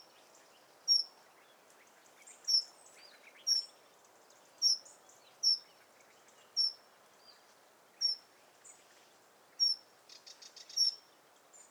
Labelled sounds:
Dunnock (Prunella modularis)
- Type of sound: call